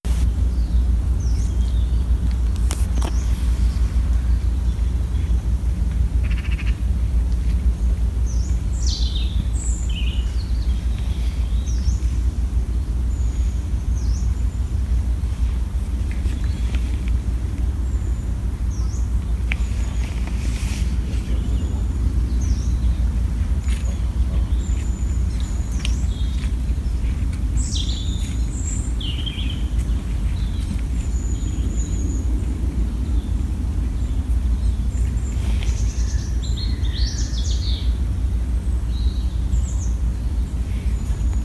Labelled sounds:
Yellow-browed Warbler (Phylloscopus inornatus)
- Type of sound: call
- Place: Great Britain (near Fareham), Hampshire, England, United Kingdom
- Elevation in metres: 0
- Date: 2018-10-22 09:30